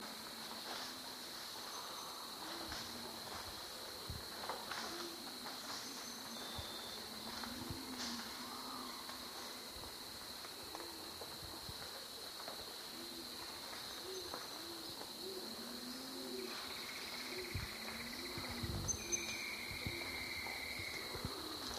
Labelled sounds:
Damar Flycatcher (Ficedula henrici)
- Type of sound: song
- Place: Wulur, Damar Island, Southwest Maluku, Indonesia
- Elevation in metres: 200
- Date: 2001-08-18 08:00
- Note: Two and also 3 notes given, soft recording